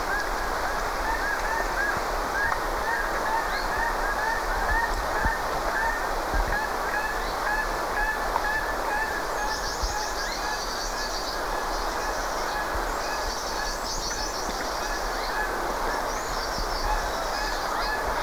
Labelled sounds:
Plate-billed Mountain Toucan (Andigena laminirostris)
- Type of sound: call
- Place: Tandayapa Valley, Pichincha, Ecuador
- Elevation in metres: 2200
- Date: 1996-11-23